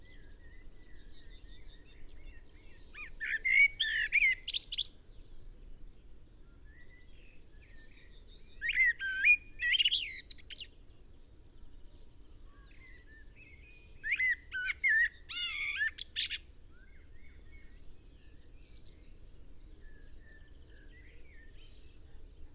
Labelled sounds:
Common Blackbird (Turdus merula)
- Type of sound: song
- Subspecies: merula
- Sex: male
- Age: adult
- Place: Ryedale District, (near Helperthorpe), North Yorkshire, England, United Kingdom
- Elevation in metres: 90
- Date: 2020-05-02 07:01